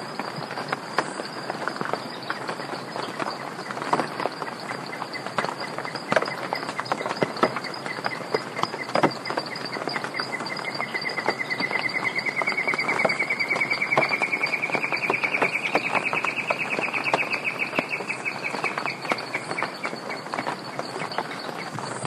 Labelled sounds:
Tyrannine Woodcreeper (Dendrocincla tyrannina)
- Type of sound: song